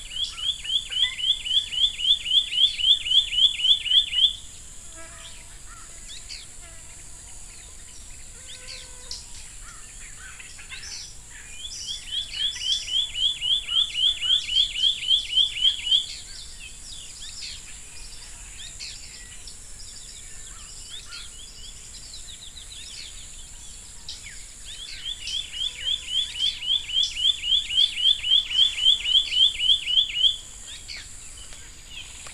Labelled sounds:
Scrub Greenlet (Hylophilus flavipes)
- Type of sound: song